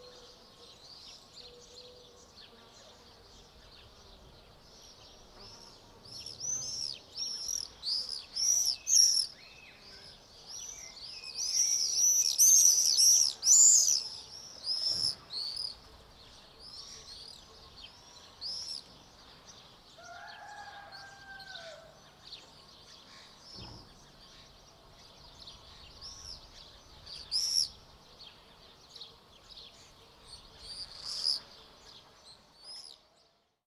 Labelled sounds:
Common Swift (Apus apus)
- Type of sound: call